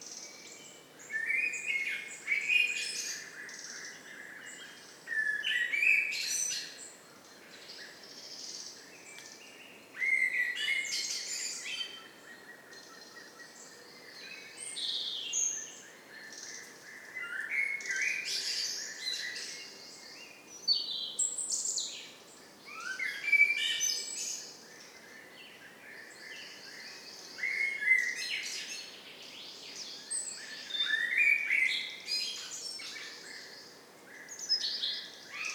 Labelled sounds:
Common Blackbird (Turdus merula)
- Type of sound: song